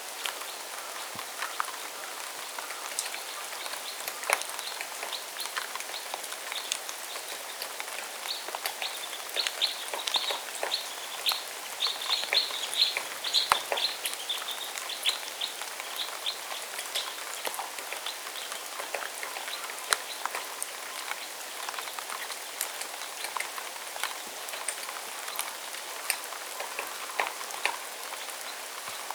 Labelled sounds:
Red Crossbill (Loxia curvirostra)
- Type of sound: call, flight call
- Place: Hansmyra, Straumsbukta, Norway
- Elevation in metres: 90
- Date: 2024-03-03 10:00